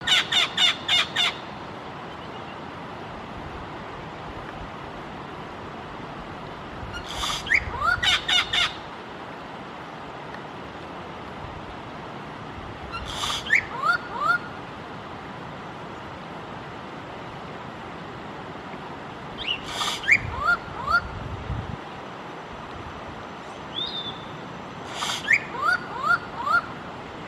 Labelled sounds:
Yellow-rumped Cacique (Cacicus cela)
- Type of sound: song
- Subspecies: cela
- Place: Rio mocoa, Mocoa, Putumayo, Colombia
- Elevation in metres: 800
- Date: 2015-11-17 10:30
- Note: Observed in the nest